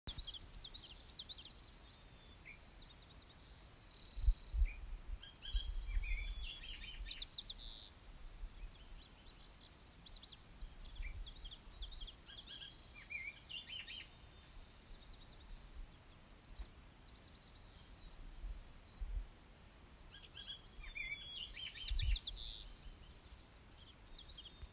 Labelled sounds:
Bullock's Oriole (Icterus bullockii)
- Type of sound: song
- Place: Lytton, Squamish-Lillooet, British Columbia, Canada
- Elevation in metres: 200
- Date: 2020-05-24 07:57
- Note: Calling for a long time in top of cottonwood, could not locate